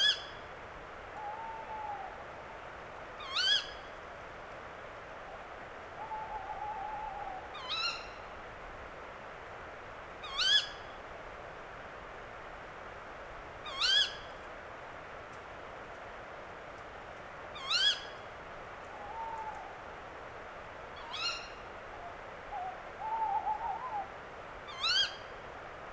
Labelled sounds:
Tawny Owl (Strix aluco)
- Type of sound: song